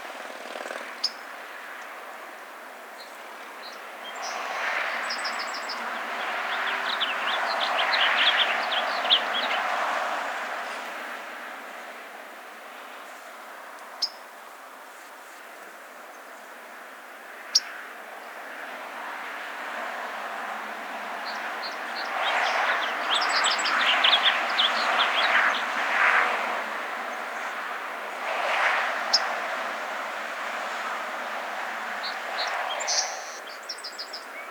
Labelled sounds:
Blue Grosbeak (Passerina caerulea)